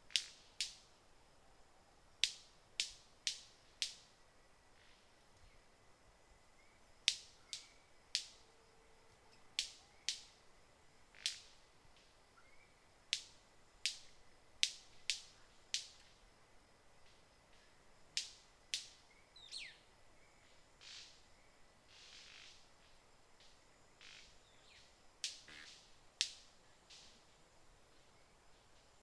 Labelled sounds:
White-collared Manakin (Manacus candei)